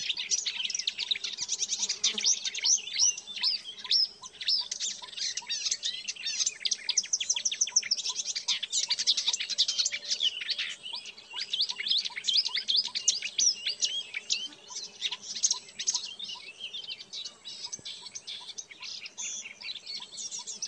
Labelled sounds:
Marsh Warbler (Acrocephalus palustris)